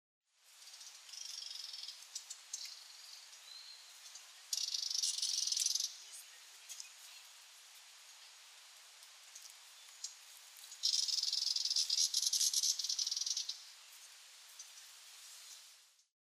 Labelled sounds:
Bay Wren (Cantorchilus nigricapillus)
- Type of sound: call
- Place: Rio Claro reserve, San Francisco, Antioquia, Colombia
- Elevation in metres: 320
- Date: 2018-11-18 07:26